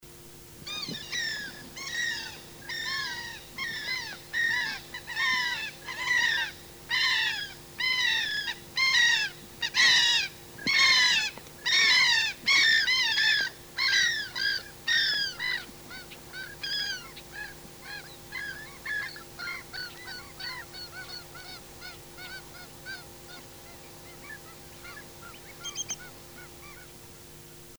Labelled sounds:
Andean Gull (Chroicocephalus serranus)
- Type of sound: call
- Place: Laguna Tungasuca, Peru
- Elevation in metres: 3700
- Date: 1983-12-15